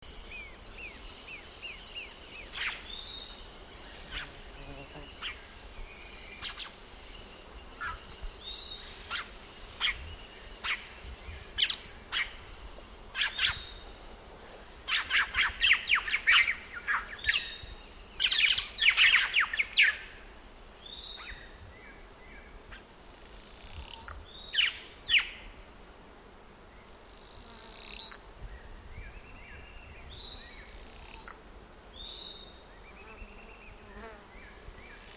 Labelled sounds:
Red-rumped Cacique (Cacicus haemorrhous)
- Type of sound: call
- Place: São Bento do Tocantins, Tocantins, Brazil
- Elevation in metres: 170
- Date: 2008-11-18 17:00